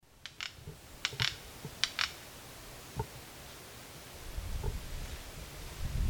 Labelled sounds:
Yellow-eared Toucanet (Selenidera spectabilis)
- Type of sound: call
- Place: Cerro Jefe, Panama
- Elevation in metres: 900
- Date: 2012-02-25